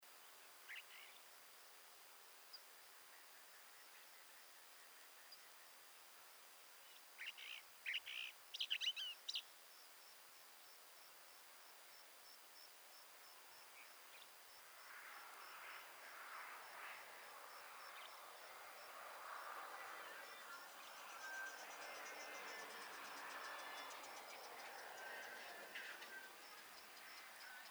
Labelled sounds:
Grey Thrasher (Toxostoma cinereum)
- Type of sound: call, song
- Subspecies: mearnsi
- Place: San Telmo, Baja California, Mexico
- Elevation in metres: 100
- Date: 2012-08-19 06:07
- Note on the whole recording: I know that there were Gray Thrashers there and it is a mimid song; I assume the calls at the end are Gray Thrasher, but I don't know, however if it is not Gray Thrasher, I have no idea what it is and there aren't many choices in that area